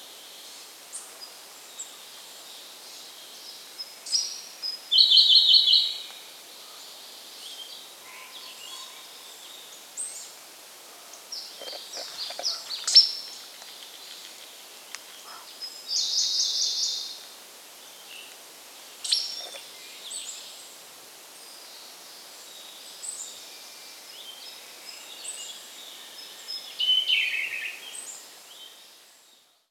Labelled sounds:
Siberian Blue Robin (Larvivora cyane)
- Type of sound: song